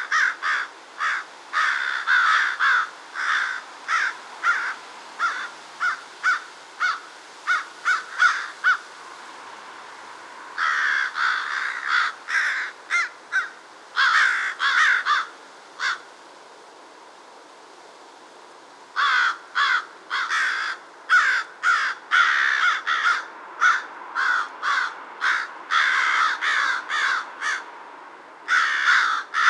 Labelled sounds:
American Crow (Corvus brachyrhynchos)
- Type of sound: call